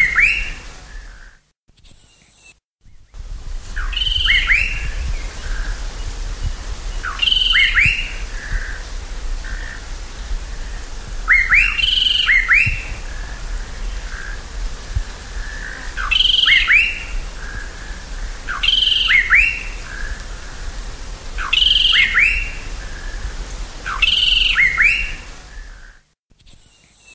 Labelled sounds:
Fülleborn's Boubou (Laniarius fuelleborni)
- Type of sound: call